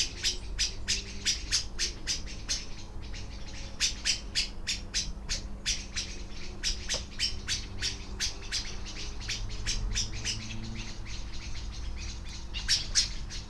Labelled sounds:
Common Blackbird (Turdus merula)